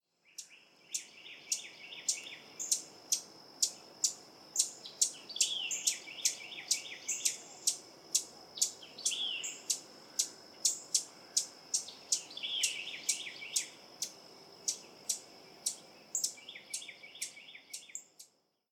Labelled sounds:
Ovenbird (Seiurus aurocapilla)
- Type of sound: call
- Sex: male
- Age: adult
- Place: Skidaway Island, Chatham County, GA USA, United States
- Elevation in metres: 0
- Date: 2020-04-24 07:00
- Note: Chip note continuously sung. bottomland forest during pre-breeding migration